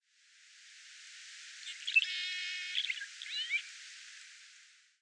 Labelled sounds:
Mourning Sierra Finch (Rhopospina fruticeti)
- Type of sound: song
- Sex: male
- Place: Caracoles de Villavicencio, Las Heras, Mendoza, Argentina
- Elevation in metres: 2200
- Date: 2018-09-17 11:30